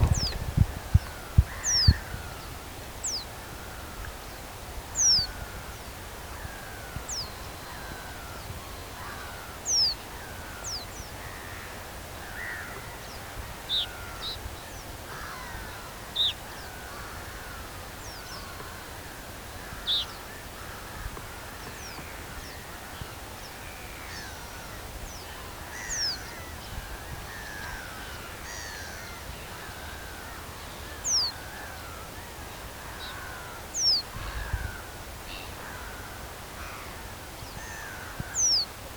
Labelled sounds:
Common Reed Bunting (Emberiza schoeniclus)
- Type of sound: call
- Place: Gedser Odde, Gedser Point, most southern point of Scandinavia, Denmark
- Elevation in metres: 8
- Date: 2014-09-29 06:44
- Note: A migratory species - two of the two most typical call heard on migration is hears on this short track. A third call type is more rarely heard